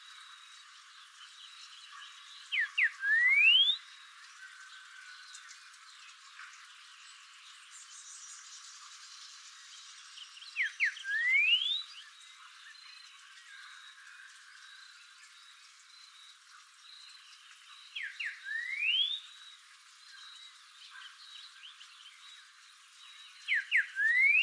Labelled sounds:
Cinnamon-bellied Saltator (Saltator grandis)
- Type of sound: call, song
- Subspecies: grandis
- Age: adult
- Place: Oaxaca, San Augustin Etla, terreno de Golf, Mexico
- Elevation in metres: 1700
- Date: 2020-06-14 08:30
- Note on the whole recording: not seen and normally not present in central valley of Oaxaca, possibly atlantic population coming in